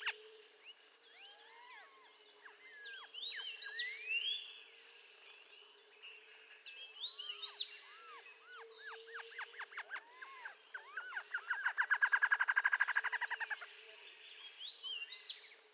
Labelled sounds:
Citreoline Trogon (Trogon citreolus)
- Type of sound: song